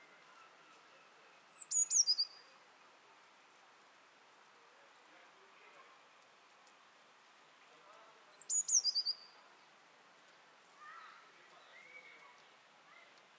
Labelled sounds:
Eurasian Blue Tit (Cyanistes caeruleus)
- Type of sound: song
- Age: adult
- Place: Jardin des Plantes (near Paris), Arrondissement de Paris, Île-de-France, France
- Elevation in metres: 30
- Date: 2019-12-05 13:30
- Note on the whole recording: Group of two birds foraging in a tree, in a public park. Distance: >30m Equipment: Tascam DR-100mkIII + Sennheiser ME66/K6 + Rycote Super Softie Edits: -6dB high-pass filter at 500Hz